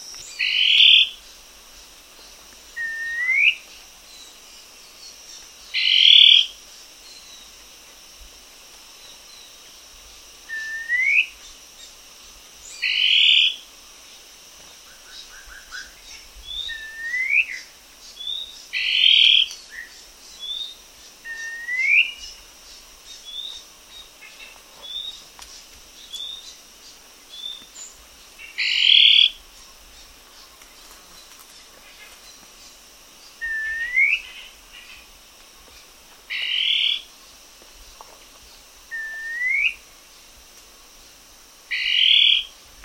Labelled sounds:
Streaked Wren-Babbler (Gypsophila brevicaudata)